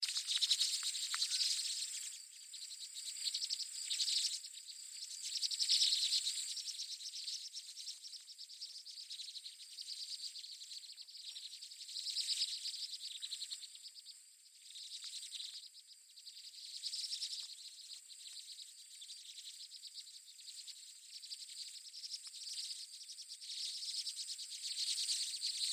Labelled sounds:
Vinous-throated Parrotbill (Sinosuthora webbiana)
- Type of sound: call
- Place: Seosan-si, Chungcheongnam-do, South Korea
- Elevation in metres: 10
- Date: 2014-09-05 16:30
- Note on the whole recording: various calls from flock of 50 given from reed bed at dusk. Same birds as XC194383